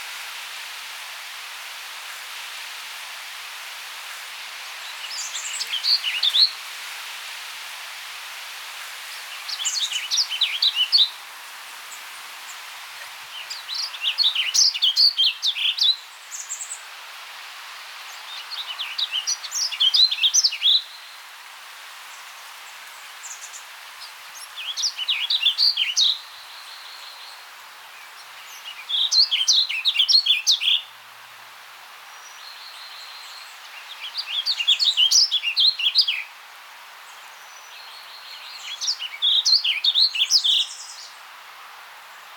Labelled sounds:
Warbling Vireo (Vireo gilvus)
- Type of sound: song
- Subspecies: swainsoni
- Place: Swan Lake, Victoria, Vancouver Island, BC, Canada
- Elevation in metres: 10
- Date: 2022-05-27 15:30